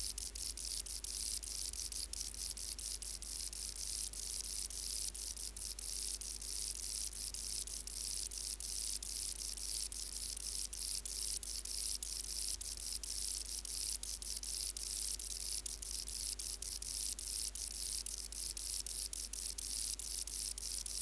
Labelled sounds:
Chorthippus karelini
- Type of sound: courtship song